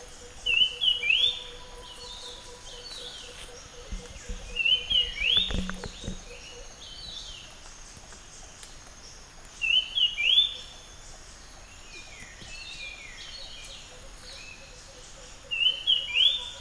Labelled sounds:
White-chested Babbler (Pellorneum rostratum)
- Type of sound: song